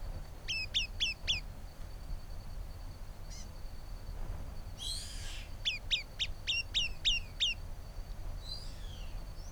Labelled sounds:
Tropical Pewee (Contopus cinereus)
- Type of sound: song
- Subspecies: cinereus
- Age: adult
- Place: Poções, State of Bahia, Brazil
- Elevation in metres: 900
- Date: 2023-07-02 09:23